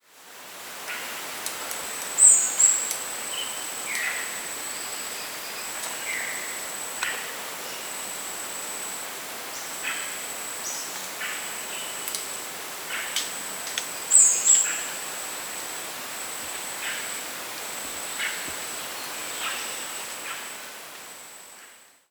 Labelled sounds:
White-throated Manakin (Corapipo gutturalis)
- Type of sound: song
- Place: Montagne des Singes, Kourou, French Guiana
- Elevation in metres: 60
- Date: 2020-01-23 14:30